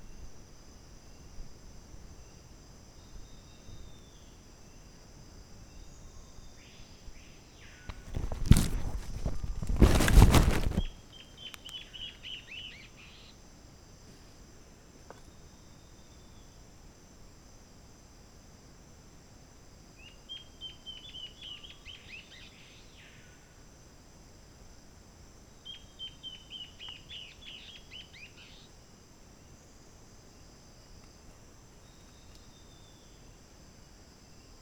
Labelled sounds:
Peruvian Warbling Antbird (Hypocnemis peruviana)
- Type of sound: song